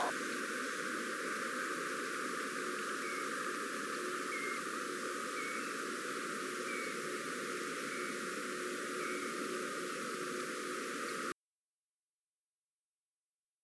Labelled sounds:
Eurasian Dotterel (Charadrius morinellus)
- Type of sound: flight call
- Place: Kortrijk, West-Vlaanderen, Vlaams Gewest, Belgium
- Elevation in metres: 50
- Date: 2015-08-20 09:17